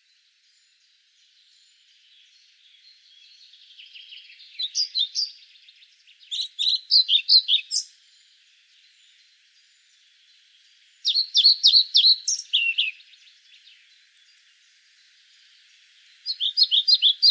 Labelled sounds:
European Pied Flycatcher (Ficedula hypoleuca)
- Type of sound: song